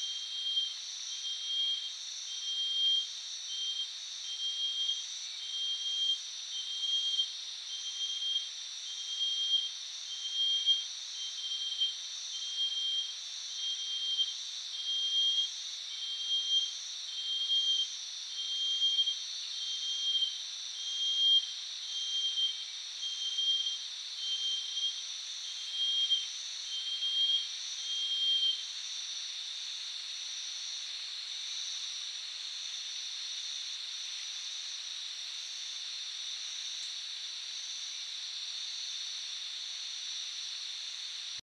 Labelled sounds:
Yellow-breasted Tailorbird (Orthotomus samarensis)